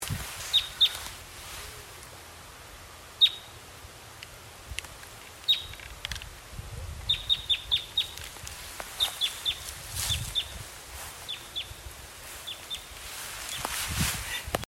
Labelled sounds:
Red Crossbill (Loxia curvirostra)
- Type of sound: call
- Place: Tama (near Burlington), Des Moines, Iowa, United States
- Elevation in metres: 220
- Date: 2019-11-24 10:00
- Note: Female-type bird, about 15m away in eastern white pine